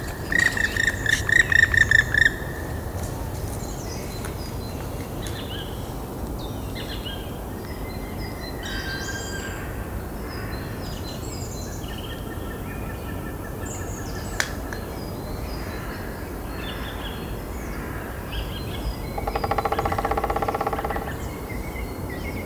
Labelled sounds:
Black Woodpecker (Dryocopus martius)
- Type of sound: call, drumming, flight call
- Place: Kreuzlingen, Kreuzlingen, Thurgau, Switzerland
- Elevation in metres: 550
- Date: 2021-02-25 16:36